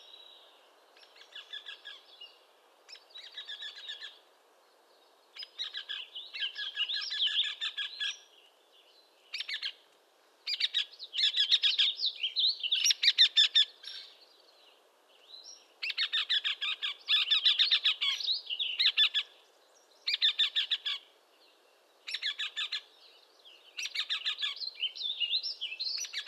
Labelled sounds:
Hairy Woodpecker (Leuconotopicus villosus)
- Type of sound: alarm call